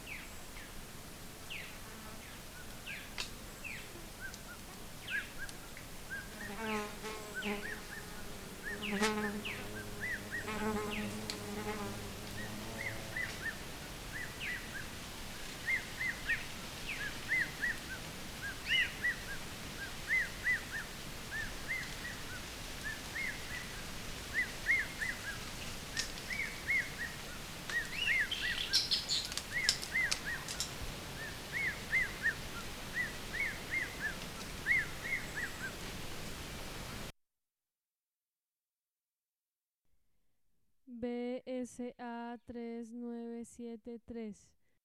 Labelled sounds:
Ornate Hawk-Eagle (Spizaetus ornatus)
- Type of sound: song